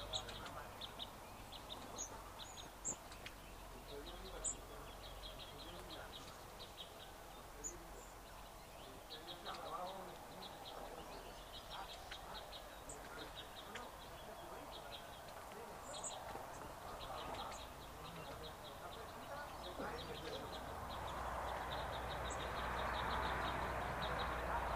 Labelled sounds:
Long-tailed Tit (Aegithalos caudatus)
- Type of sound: call